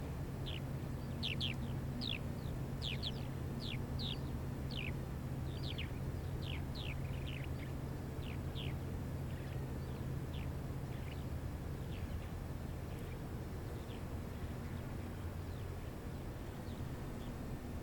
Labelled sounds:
Eurasian Skylark (Alauda arvensis)
- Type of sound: flight call
- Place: Besh Barmag, Azerbaijan
- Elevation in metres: -10
- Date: 2018-10-04 09:00